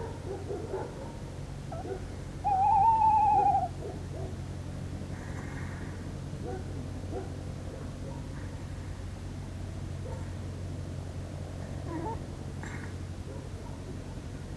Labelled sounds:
Tawny Owl (Strix aluco)
- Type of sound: song